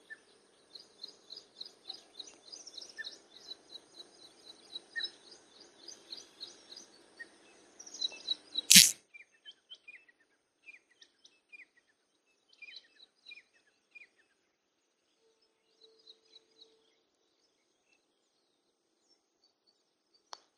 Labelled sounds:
Rain Quail (Coturnix coromandelica)
- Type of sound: call